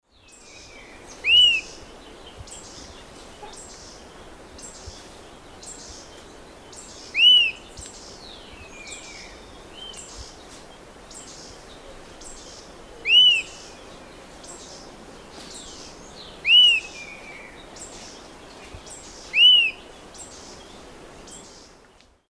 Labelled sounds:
Smoke-colored Pewee (Contopus fumigatus)
- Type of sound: song
- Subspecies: ardosiacus
- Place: Napo: 'Cabañas San Isidro', 1-2 km SW Cosanga, Ecuador
- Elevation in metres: 2050